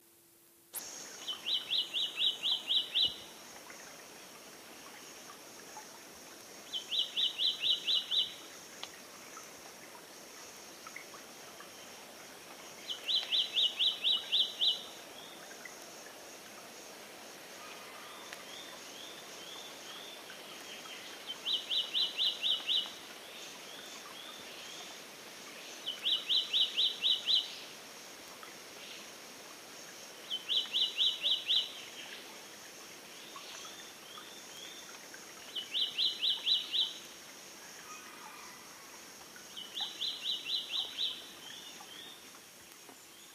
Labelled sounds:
Broad-billed Flycatcher (Myiagra ruficollis)
- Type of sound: song
- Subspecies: ruficollis
- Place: Chino/Tchino River, Lautem, East Timor
- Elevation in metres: 160
- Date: 2005-09-02 08:30
- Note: Quite variable calls; future splits